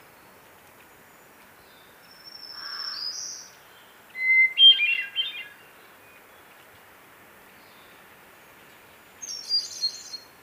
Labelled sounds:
Hermit Thrush (Catharus guttatus)
- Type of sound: song